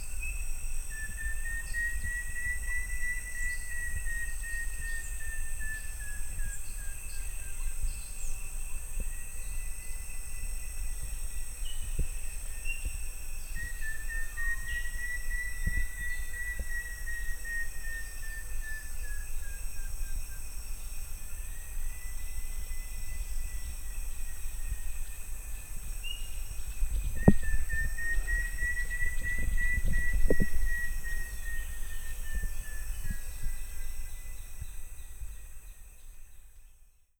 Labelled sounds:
Chocolate-backed Kingfisher (Halcyon badia)
- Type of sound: call